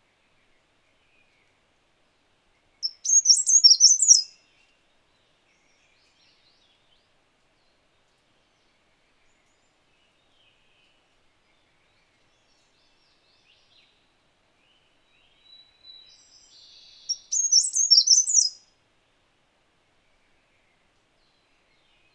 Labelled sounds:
Grey-hooded Warbler (Phylloscopus xanthoschistos)
- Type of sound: song